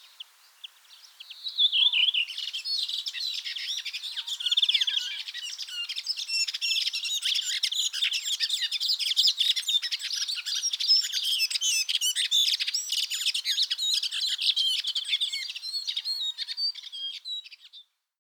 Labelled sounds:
Redwing (Turdus iliacus)
- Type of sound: song